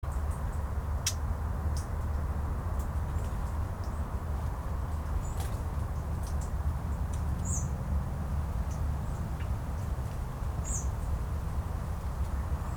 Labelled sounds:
Lesser Whitethroat (Curruca curruca)
- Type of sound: call
- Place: Cheboksary, gorod Cheboksary, Республика Чувашская - Чувашия, Russian Federation
- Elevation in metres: 190
- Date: 2013-09-04 14:00